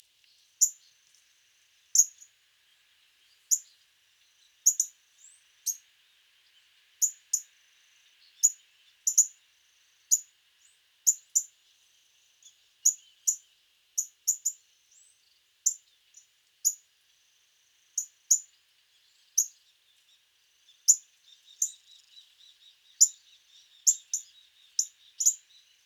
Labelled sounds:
Northern Cardinal (Cardinalis cardinalis)
- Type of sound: call
- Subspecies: carneus
- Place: ASHRAM PUERTO ESCONDIDO, El Tomatal Santa María Colotepec, Oaxaca, Mexico
- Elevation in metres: 10
- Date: 2021-10-04 07:30